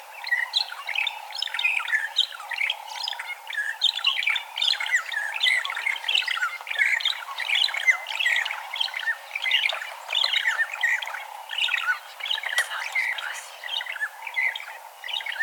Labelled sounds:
Magpie Shrike (Urolestes melanoleucus)
- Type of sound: song
- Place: Babati, Manyara Region, Tanzania
- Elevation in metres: 1000
- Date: 2018-06-14 10:00